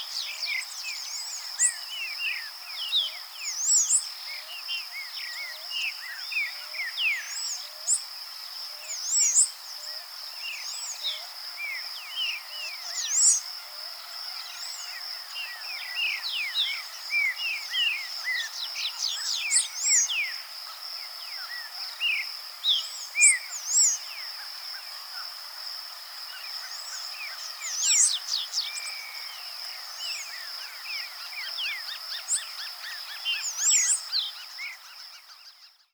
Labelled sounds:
Little Inca Finch (Incaspiza watkinsi)